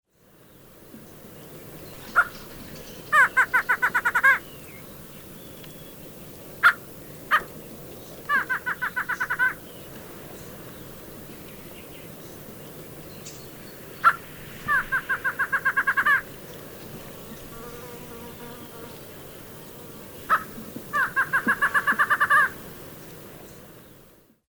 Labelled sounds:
Collared Antshrike (Thamnophilus bernardi)
- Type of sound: subsong
- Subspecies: bernardi
- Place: Guayas: "Ecuasal", near Salinas, Santa Elena Peninsula, Ecuador
- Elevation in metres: 10